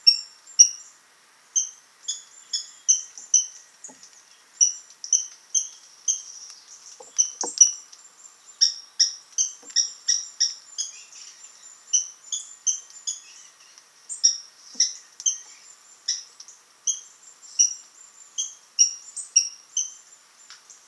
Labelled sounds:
Water Rail (Rallus aquaticus)